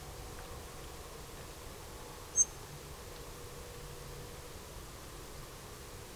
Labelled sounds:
European Robin (Erithacus rubecula)
- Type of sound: nocturnal flight call
- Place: Tjele, Viborg Municipality, Central Denmark Region, Denmark
- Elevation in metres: 10
- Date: 2022-10-31 23:00